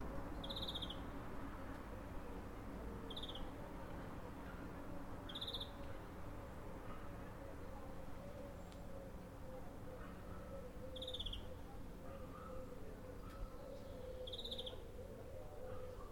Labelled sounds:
European Greenfinch (Chloris chloris)
- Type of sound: call
- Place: Tarragonès (near Cambrils), Tarragona, Catalunya, Spain
- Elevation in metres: 30
- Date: 2020-05-09 11:30